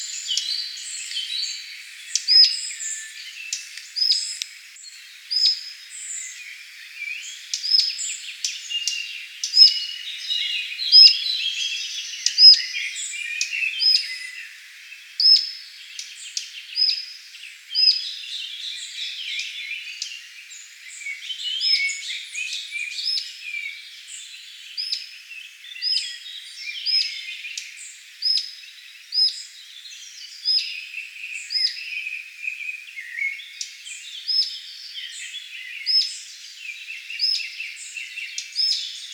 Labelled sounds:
Collared Flycatcher (Ficedula albicollis)
- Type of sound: alarm call
- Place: Isaraue, Freising, Bayern., Germany
- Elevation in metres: 200
- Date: 2010-06-08 18:30
- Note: Alarm calls of a female